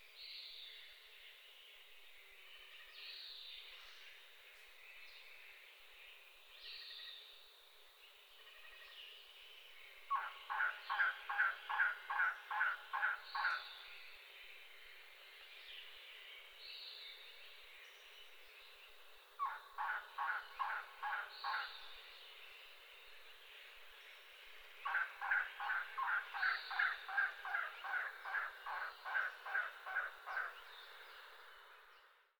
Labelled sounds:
Elegant Trogon (Trogon elegans)
- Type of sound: song